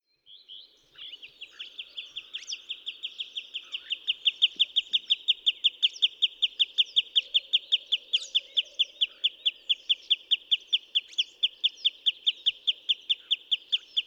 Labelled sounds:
Wood Sandpiper (Tringa glareola)
- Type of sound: alarm call
- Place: Stensjön, Bjuråker, Hälsingland, Sweden
- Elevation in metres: 340
- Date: 2021-05-13 05:13
- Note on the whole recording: Recorded: General observations: Mire in an old northern coniferous forest area. Sandpiper calls from a distance (approximately 15 meters away). Clear skies. Temperature: 15°C/59 °F. No wind. Other distinguisable species: Sound classification and rendering: NatureGuides, 2020, Birds of Western Palearctic, AppStore; Svensson, Mullarney and Zetterström, 2009, Collins Bird Guide, Second Edition, HarperCollinsPublishers Recording equipment: Dodotronic Hi-sound Stereo AOL Parabolic Microphone, Sony PCM-A10 Recorder